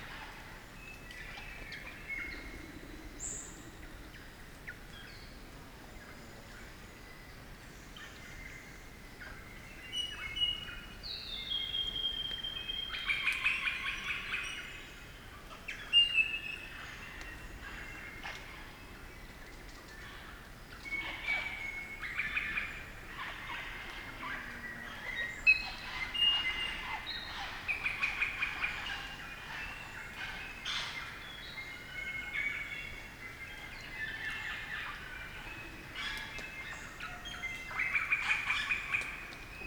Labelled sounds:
Crimson Rosella (Platycercus elegans)